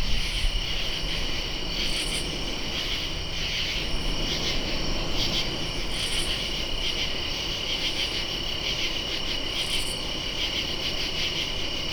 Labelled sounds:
Pine Tree Cricket (Oecanthus pini)
- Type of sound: calling song
- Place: Croton Point Park, Croton-on-Hudson, Westchester County, New York, United States
- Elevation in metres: 30
- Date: 2023-08-22 21:25